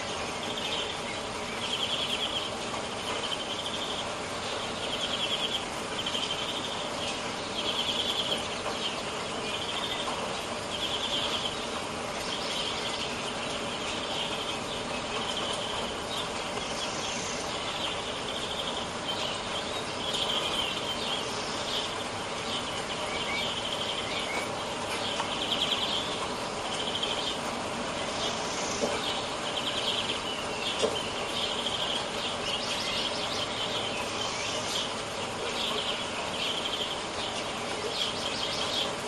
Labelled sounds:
Song Thrush (Turdus philomelos)
- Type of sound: song